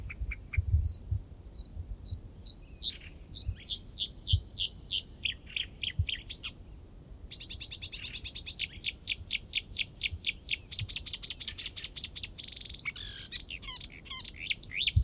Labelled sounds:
Marsh Warbler (Acrocephalus palustris)
- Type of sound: song
- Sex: male
- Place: Mastrevik kryss, Austrheim, Vestland, Norway
- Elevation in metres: 20
- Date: 2021-06-24 00:30